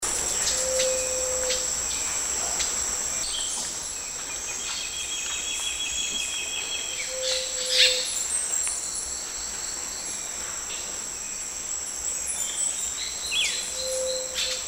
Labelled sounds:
Grey-chested Dove (Leptotila cassinii)
- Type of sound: call
- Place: Las Esquinas Rainforest Lodge, Puntarenas, Costa Rica
- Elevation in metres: 150
- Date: 2012-07-04
- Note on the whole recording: Recorded close to the lodge in primary rainforest habitat